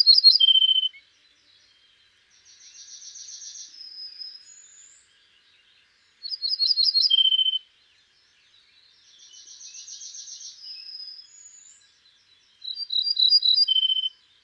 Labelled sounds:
Ortolan Bunting (Emberiza hortulana)
- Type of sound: song